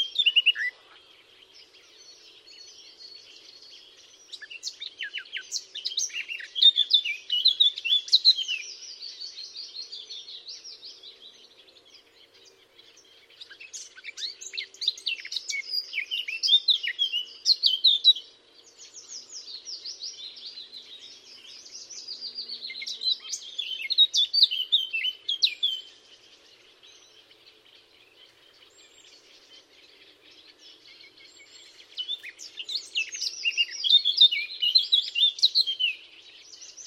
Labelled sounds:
Eurasian Blackcap (Sylvia atricapilla)
- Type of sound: song